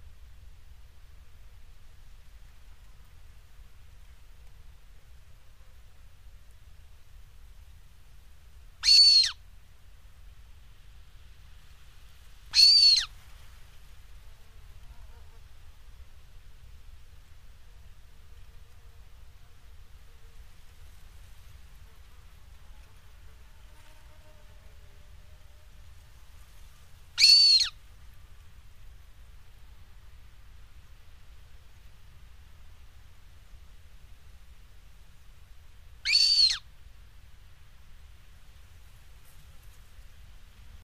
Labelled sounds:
Montagu's Harrier (Circus pygargus)
- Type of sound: call